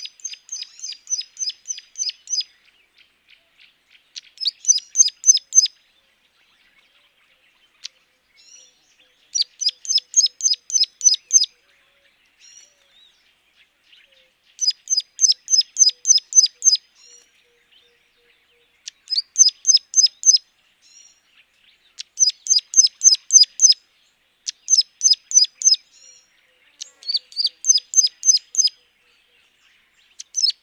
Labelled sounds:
Tawny-flanked Prinia (Prinia subflava)
- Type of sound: song